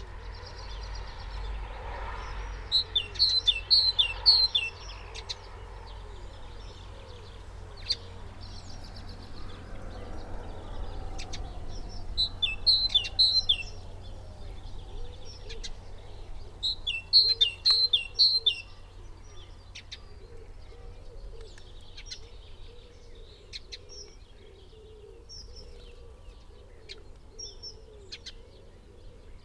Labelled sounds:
Great Tit (Parus major)
- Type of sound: call